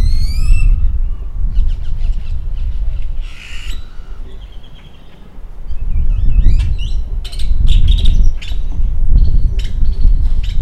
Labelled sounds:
Great-tailed Grackle (Quiscalus mexicanus)